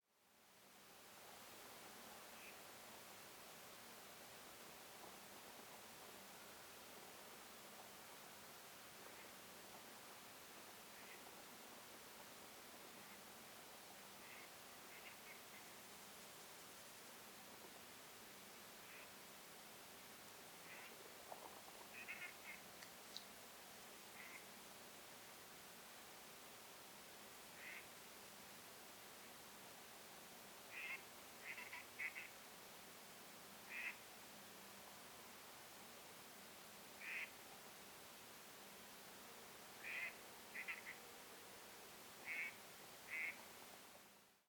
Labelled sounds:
Mallard (Anas platyrhynchos)
- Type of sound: nocturnal flight call
- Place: Panazol, Haute-Vienne, Nouvelle-Aquitaine, France
- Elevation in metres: 300
- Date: 2020-04-04 01:27